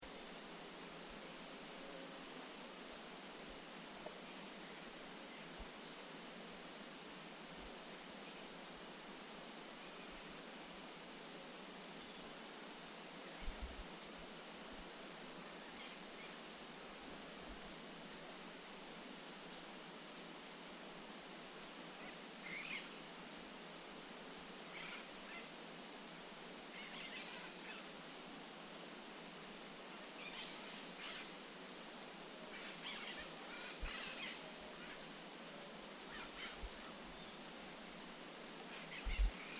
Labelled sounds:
Grey Pileated Finch (Coryphospingus pileatus)
- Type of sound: call
- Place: Santa Cruz Cabrália, Bahia, Brazil
- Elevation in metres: 130
- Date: 2013-05-08 09:00
- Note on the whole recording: FNJV 30093 - Casa da Floresta